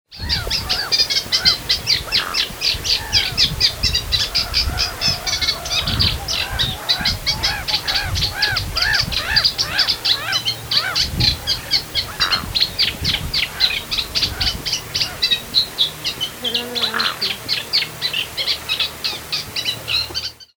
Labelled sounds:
Eurasian Reed Warbler (Acrocephalus scirpaceus)
- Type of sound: song
- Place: Baltosios Vokės seniūnija (near Pakrempė), Šalčininkų rajono savivaldybė, Vilniaus apskritis, Lithuania
- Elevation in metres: 130
- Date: 2018-07-04 17:03